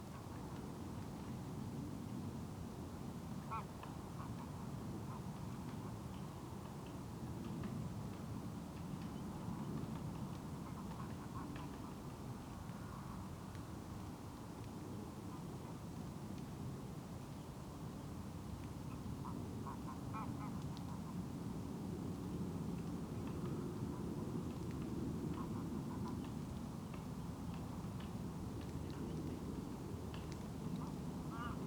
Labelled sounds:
Greylag Goose (Anser anser)
- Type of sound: flight call
- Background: Hawfinch (Coccothraustes coccothraustes)
- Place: Gambaiseuil, Yvelines, Île-de-France, France
- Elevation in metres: 150
- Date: 2018-02-18 08:00